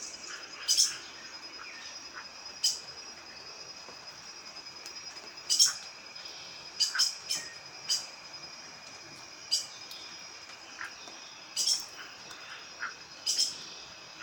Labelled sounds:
Blue-black Grosbeak (Cyanoloxia cyanoides)
- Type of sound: call
- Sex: male
- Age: adult
- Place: El Valle de Antón, Coclé Province, Panama
- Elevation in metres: 600
- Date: 2021-10-31 09:59
- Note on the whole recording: An adult male was calling nearby, then flew away